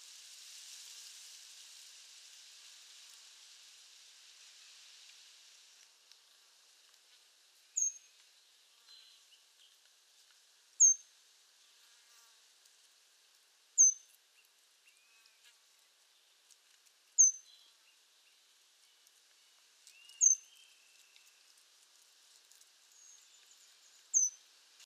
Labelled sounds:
Brown Creeper (Certhia americana)
- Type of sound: call